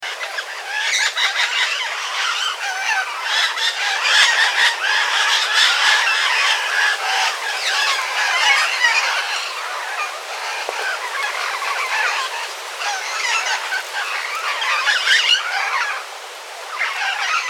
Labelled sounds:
Cuban Amazon (Amazona leucocephala)
- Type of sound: song
- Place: Playa Larga, Matanzas, Cuba
- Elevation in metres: 7
- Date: 2011-02-12 15:03
- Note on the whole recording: About 17 Parrots in a tree directly overhead